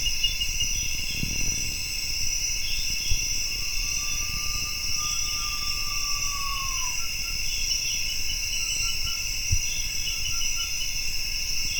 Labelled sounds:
Shelley's Eagle-Owl (Bubo shelleyi)
- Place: Parc National de Tai, Ivory Coast
- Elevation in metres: 130
- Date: 2022-08-05 23:00